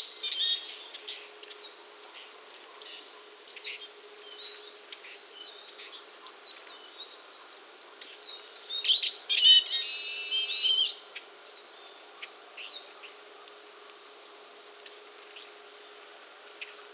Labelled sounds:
Eurasian Siskin (Spinus spinus)